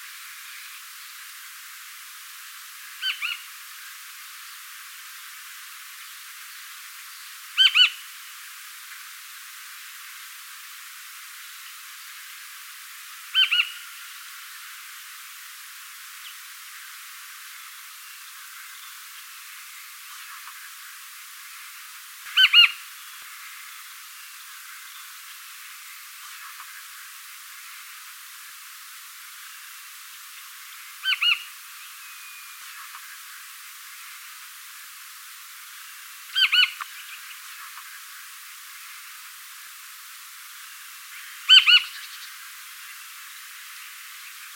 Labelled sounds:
Eurasian Golden Oriole (Oriolus oriolus)
- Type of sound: call